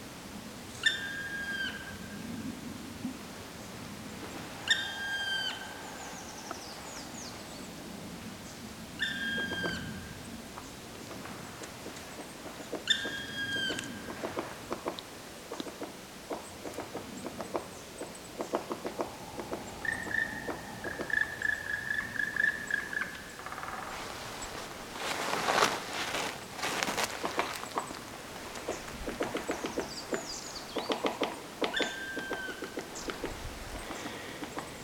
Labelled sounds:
Black Woodpecker (Dryocopus martius)
- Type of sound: call